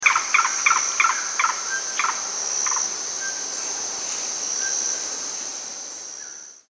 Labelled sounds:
Pearly-breasted Cuckoo (Coccyzus euleri)
- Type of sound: call
- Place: Roura, route forestière du placer Tibourou, French Guiana
- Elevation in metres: 30
- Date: 2010-09-15